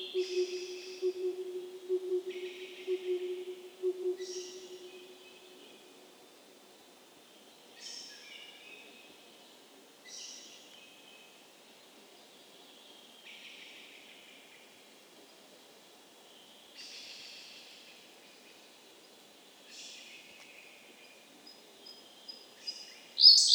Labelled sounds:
Siberian Blue Robin (Larvivora cyane)
- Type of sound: song